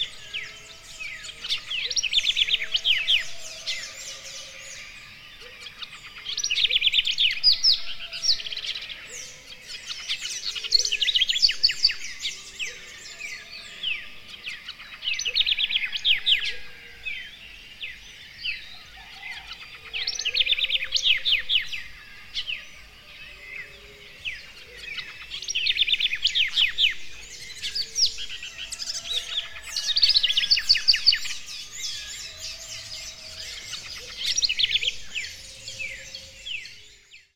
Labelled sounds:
House Wren (Troglodytes aedon)
- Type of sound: song